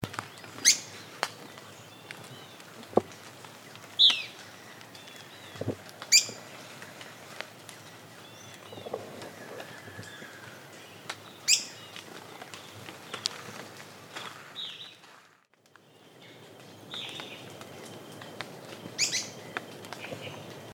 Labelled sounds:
White-throated Spadebill (Platyrinchus mystaceus)
- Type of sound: call
- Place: Reserva Ecológica de Guapi Açu (REGUA), RJ, Brazil
- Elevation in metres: 30
- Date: 2014-08-06 07:22
- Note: Calls from bird ~10m from mic in low vegetation near trail, with a bit of handling noise